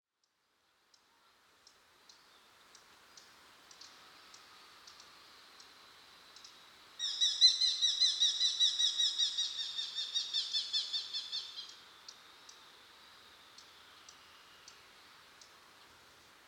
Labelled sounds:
Eurasian Hobby (Falco subbuteo)
- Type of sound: call
- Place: Hällögern; Västerbotten, Sweden
- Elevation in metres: 0
- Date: 2022-07-30 11:30